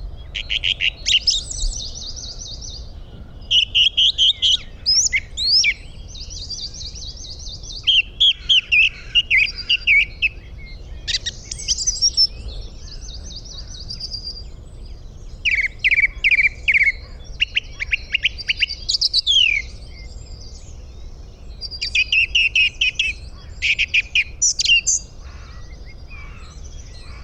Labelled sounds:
Song Thrush (Turdus philomelos)
- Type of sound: song